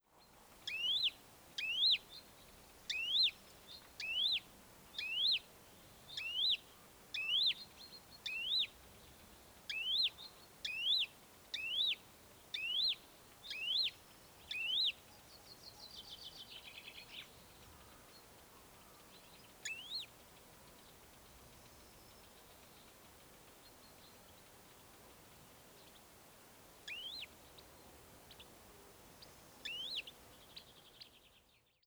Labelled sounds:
Western Bonelli's Warbler (Phylloscopus bonelli)
- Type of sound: call
- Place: Tierra de Tábara (near Santa Eulalia de Tábara), Zamora, Castilla y León, Spain
- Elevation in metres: 700
- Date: 2023-04-03 14:45